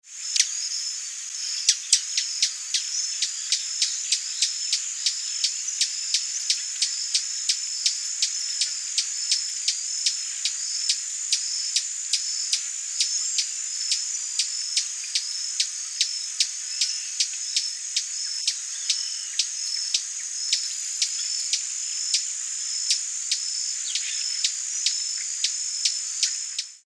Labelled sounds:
Swallow-tailed Hummingbird (Eupetomena macroura)
- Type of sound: song
- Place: Estancia Caparu, Santa Cruz, Bolivia
- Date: 2006-04-30